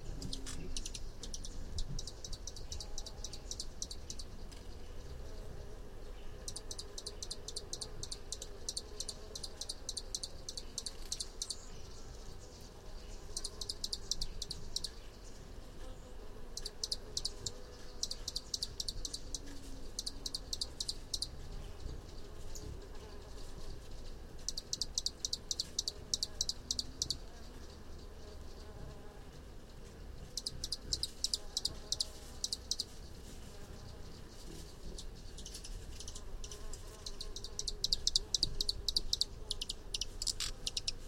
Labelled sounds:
White-eared Hummingbird (Basilinna leucotis)